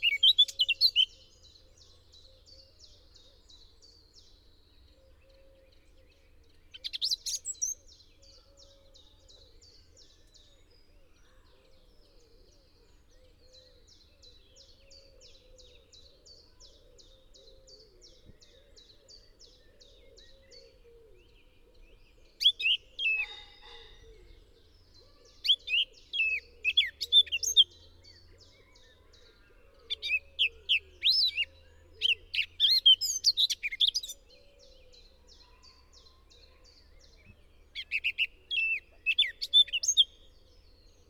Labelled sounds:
Eurasian Blackcap (Sylvia atricapilla)
- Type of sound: song